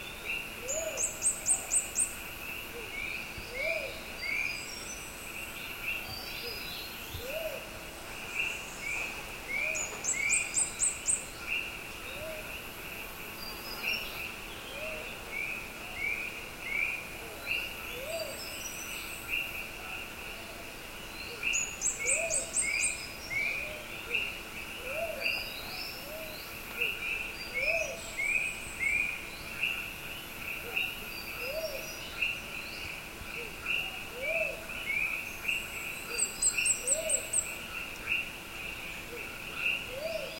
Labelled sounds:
Philippine Cuckoo-Dove (Macropygia tenuirostris)
- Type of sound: song